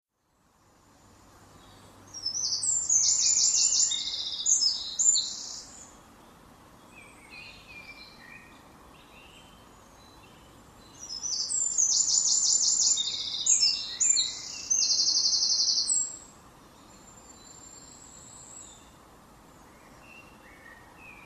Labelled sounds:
Eurasian Wren (Troglodytes troglodytes)
- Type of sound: song
- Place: Parque do Bom Jesus (near Braga), Braga, Braga, Portugal
- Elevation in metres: 400
- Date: 2020-05-25 10:29